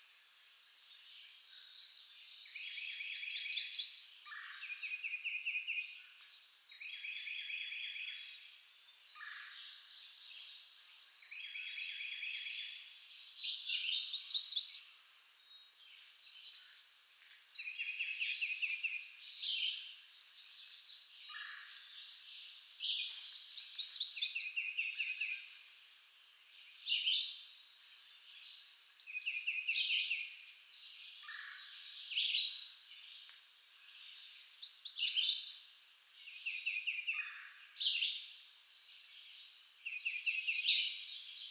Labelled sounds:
American Redstart (Setophaga ruticilla)
- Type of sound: song